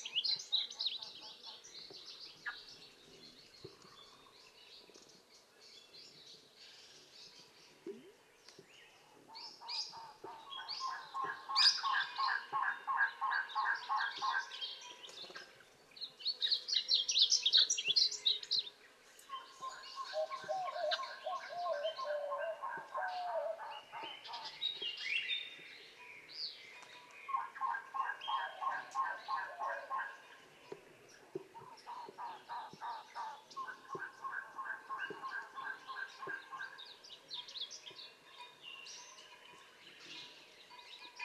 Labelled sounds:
Varied Bunting (Passerina versicolor)
- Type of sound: song